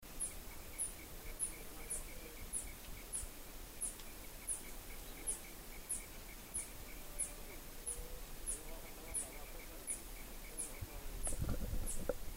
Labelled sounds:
Chestnut-bellied Hummingbird (Saucerottia castaneiventris)
- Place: soata cerca al rio Chicamocha, Colombia
- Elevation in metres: 1950
- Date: 2010-02-08 16:10